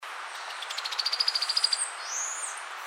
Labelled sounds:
Shiny Cowbird (Molothrus bonariensis)
- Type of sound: call
- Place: Casa Cubuy, El Yunque NP, Puerto Rico
- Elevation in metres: 400
- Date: 2009-04-04 08:30